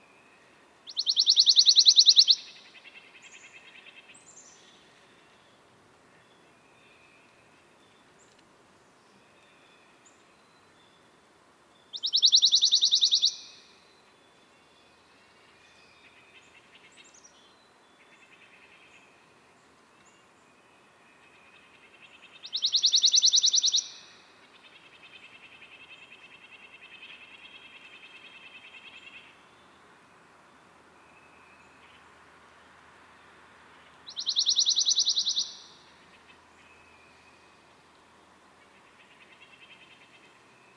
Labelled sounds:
Pine Warbler (Setophaga pinus)
- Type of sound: song